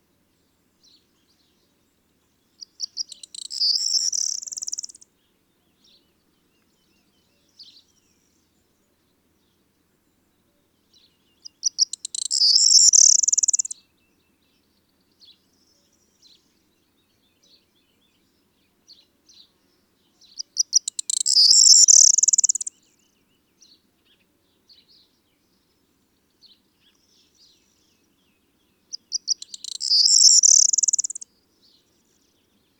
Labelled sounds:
Corn Bunting (Emberiza calandra)
- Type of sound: song